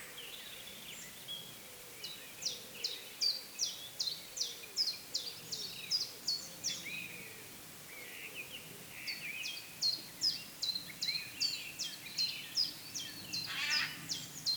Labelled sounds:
Eurasian Jay (Garrulus glandarius)
- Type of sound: call